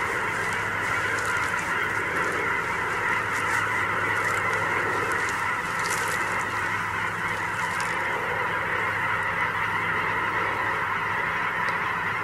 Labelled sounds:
Cackling Goose (Branta hutchinsii)